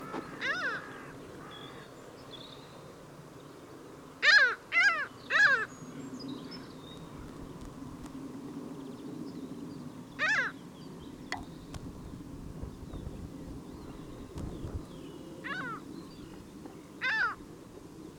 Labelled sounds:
Mediterranean Gull (Ichthyaetus melanocephalus)
- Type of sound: call, flight call
- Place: Les Molières, Essonne, Île-de-France, France
- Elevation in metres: 170
- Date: 2017-04-15 11:30
- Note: flock 20 birds